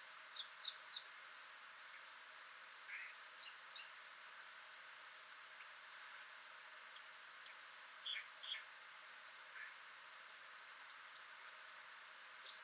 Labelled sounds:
White-throated Dipper (Cinclus cinclus)
- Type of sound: song